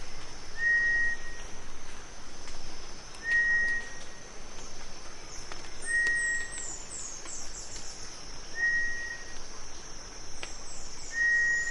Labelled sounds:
Bartlett's Tinamou (Crypturellus bartletti)
- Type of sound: song